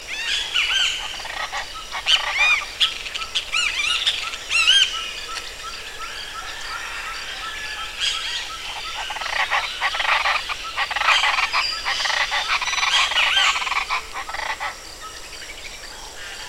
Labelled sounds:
West Mexican Chachalaca (Ortalis poliocephala)
- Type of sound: dawn chorus
- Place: Zipolite, Oaxaca, Mexico
- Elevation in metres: 0
- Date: 2001-03-15 06:30
- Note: ID certainty 100%. (Archiv. tape 122 side B track 52 seq. A)